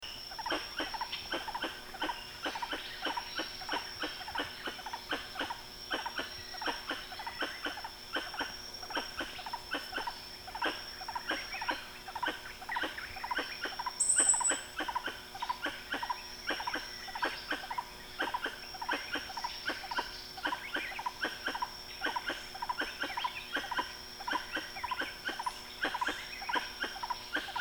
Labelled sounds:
Green-eared Barbet (Psilopogon faiostrictus)
- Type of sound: song
- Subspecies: faiostrictus
- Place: Prey Srorng Community Forest, Oddar Meanchey Province, Cambodia
- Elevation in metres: 60
- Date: 2010-11-17 07:30